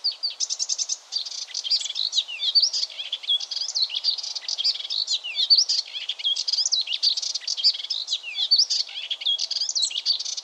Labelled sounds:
Melodious Warbler (Hippolais polyglotta)
- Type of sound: song